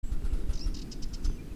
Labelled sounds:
Sardinian Warbler (Curruca melanocephala)
- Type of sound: call
- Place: lora del río, sevilla, andalucía, Spain
- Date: 2014-01-15